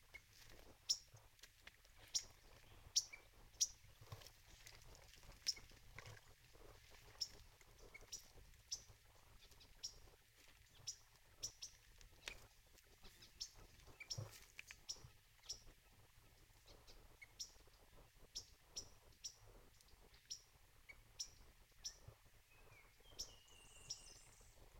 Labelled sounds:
Rose-bellied Bunting (Passerina rositae)